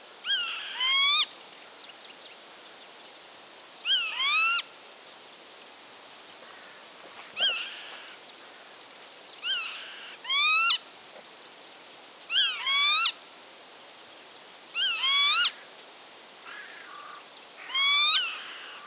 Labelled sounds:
Northern Lapwing (Vanellus vanellus)
- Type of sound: alarm call